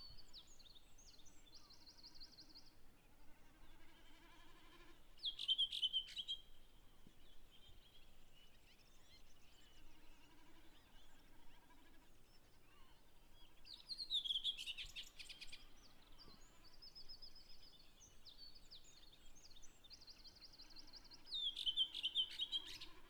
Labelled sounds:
Redwing (Turdus iliacus)
- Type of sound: song